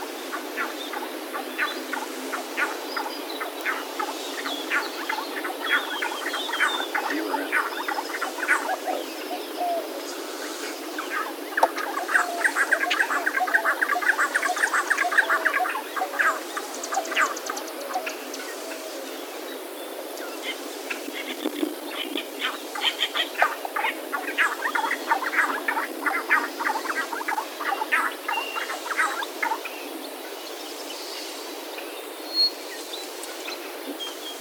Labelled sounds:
Giant Wren (Campylorhynchus chiapensis)